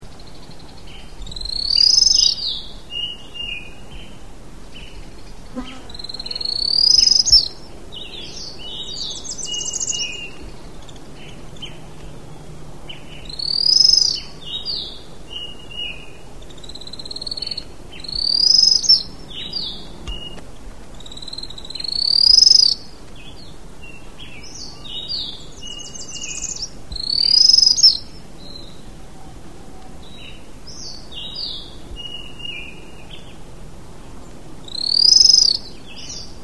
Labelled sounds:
Plain Inezia (Inezia inornata)
- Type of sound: song
- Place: Botanical garden of Santa Cruz, Santa Cruz, Bolivia
- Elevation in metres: 350
- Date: 1995-09-01 8:00